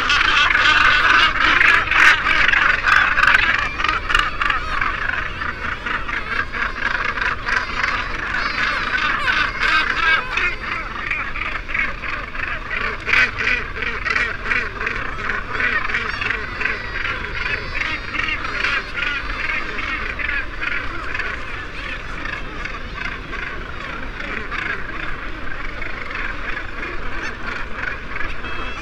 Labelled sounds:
Northern Gannet (Morus bassanus)